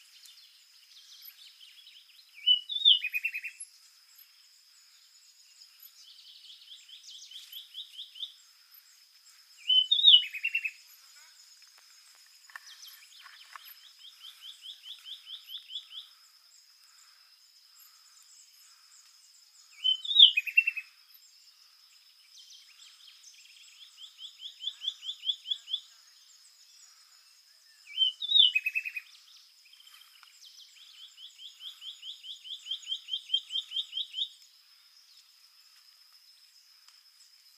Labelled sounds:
Speckle-breasted Wren (Pheugopedius sclateri)
- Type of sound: song